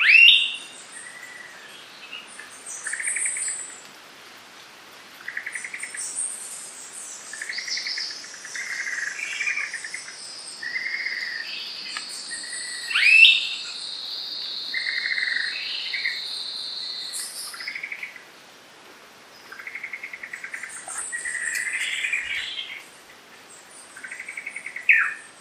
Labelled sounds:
Rusty-winged Antwren (Herpsilochmus frater)
- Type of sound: song